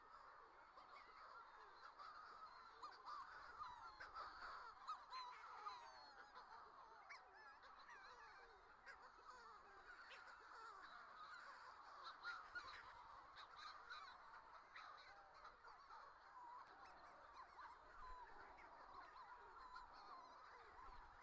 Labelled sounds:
Manx Shearwater (Puffinus puffinus)
- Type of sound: call, wing beats
- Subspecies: puffinus
- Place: Isle of Rum, Scotland, United Kingdom
- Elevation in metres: 650
- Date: 2021-07-11 00:40